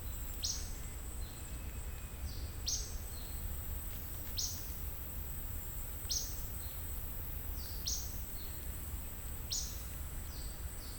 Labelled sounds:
Acadian Flycatcher (Empidonax virescens)
- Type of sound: call